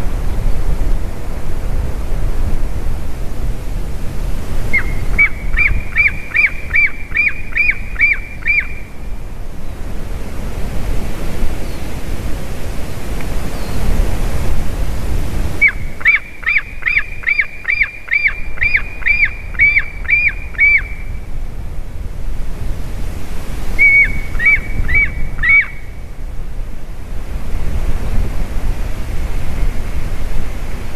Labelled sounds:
White-tailed Eagle (Haliaeetus albicilla)